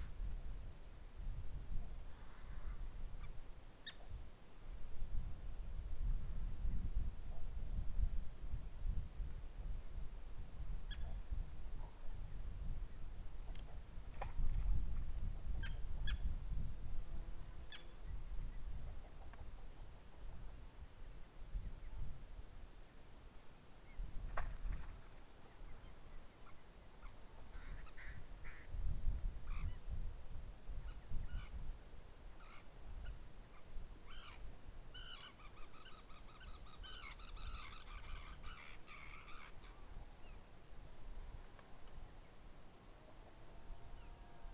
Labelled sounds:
Common Tern (Sterna hirundo)